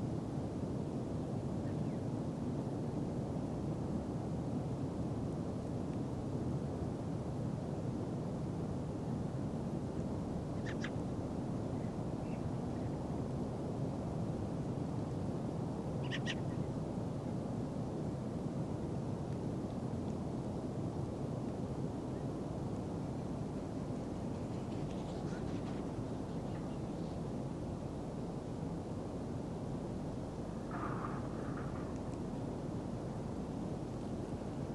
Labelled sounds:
Fieldfare (Turdus pilaris)
- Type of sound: flight call